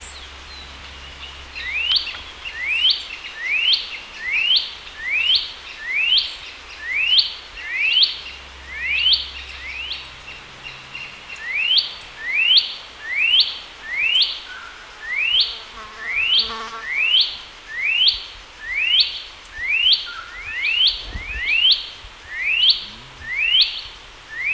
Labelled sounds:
Leaden Flycatcher (Myiagra rubecula)
- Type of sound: call
- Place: Yerranderie, Wollondilly Shire Council, New South Wales, Australia
- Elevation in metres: 600
- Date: 2016-11-26 09:00